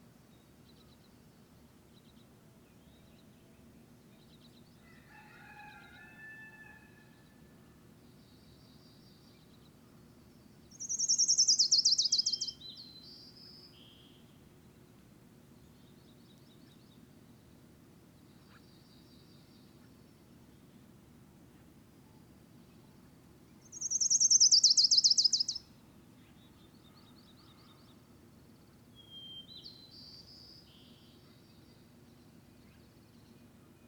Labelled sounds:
Orange-crowned Warbler (Leiothlypis celata)
- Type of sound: song